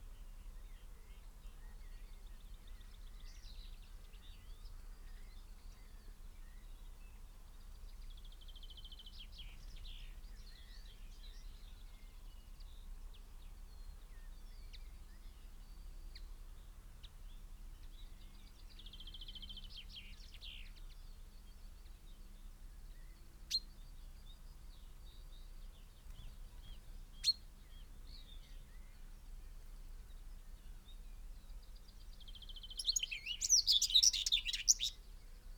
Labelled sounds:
Common Whitethroat (Curruca communis)
- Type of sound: song